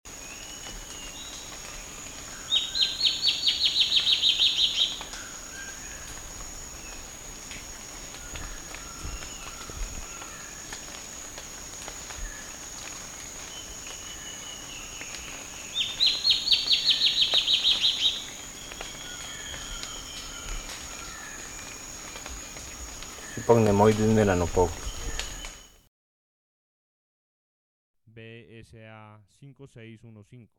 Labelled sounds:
Black-chinned Antbird (Hypocnemoides melanopogon)
- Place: PNN Chiribiquete, cunaré- Amú, Colombia
- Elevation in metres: 350
- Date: 2001-01-02